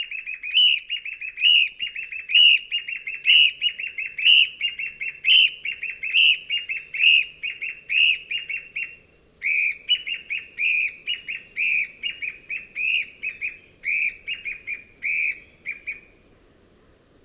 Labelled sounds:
White-breasted Mesite (Mesitornis variegatus)
- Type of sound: song
- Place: Ankarafantsika Nature Reserve, plateau, Madagascar
- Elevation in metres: 150
- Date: 2017-11-15 10:30